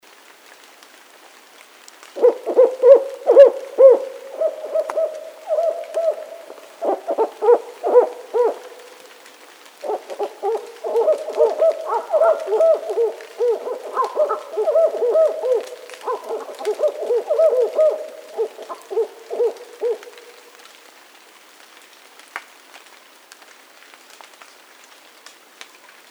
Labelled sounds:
Fulvous Owl (Strix fulvescens)
- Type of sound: song
- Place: Cerro San Felipe, Oaxaca, Mexico
- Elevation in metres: 2900
- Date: 2016-01-21 20:00
- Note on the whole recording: Response to playback by a pair perched about 10-12m up in tall pine-oak forest. Light rain. The pair gave the agitated vocalizations ("monkey call") when they were in close proximity, but returned to more normal vocalizations when they were in separate trees